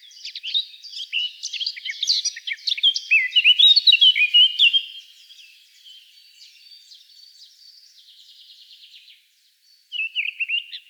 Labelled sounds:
Eurasian Blackcap (Sylvia atricapilla)
- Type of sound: song